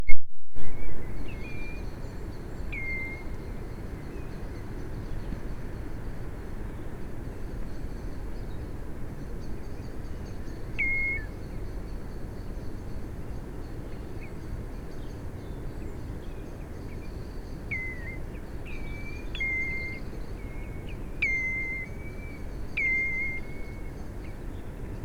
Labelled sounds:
Common Redshank (Tringa totanus)
- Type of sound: call
- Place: Dervaig, Argyll and Bute, United Kingdom
- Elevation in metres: 0
- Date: 2013-04-16 20:51